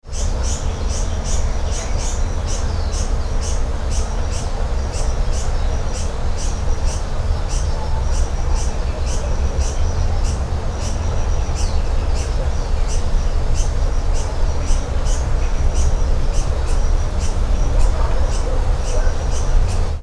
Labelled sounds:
Black-naped Monarch (Hypothymis azurea)
- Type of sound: begging call
- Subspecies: oberholseri
- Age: juvenile
- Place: Guandu Nature Park, Beitou District, Taipei City, Taiwan
- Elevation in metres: 0
- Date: 2014-05-31 16:30
- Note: Remove 50Hz and Harmonics